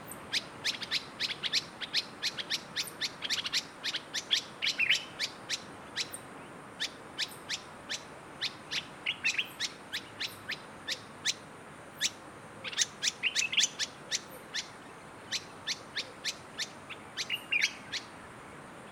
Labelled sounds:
Common Bulbul (Pycnonotus barbatus)
- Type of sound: begging call, call, song
- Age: adult, juvenile
- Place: Kataba1 (near Diannah), Bignona, Région de Ziguinchor, Senegal
- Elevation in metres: 10
- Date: 2023-12-09 17:00
- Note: Not edited record. 1 ou 2 young birds calling for food and song from adults. Sound of the ocean in background